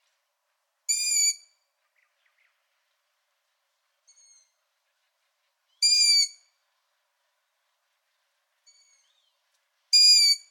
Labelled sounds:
Long-eared Owl (Asio otus)
- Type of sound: begging call